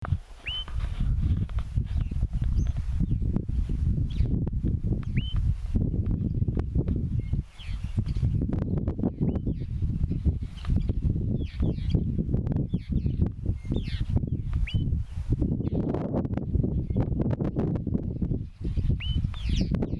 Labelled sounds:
South African Cliff Swallow (Petrochelidon spilodera)
- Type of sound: call
- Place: Tierpoort rd turnoff, stream over rd, Bloemfontein, Free State, South Africa
- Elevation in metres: 1300
- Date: 2018-12-12 07:30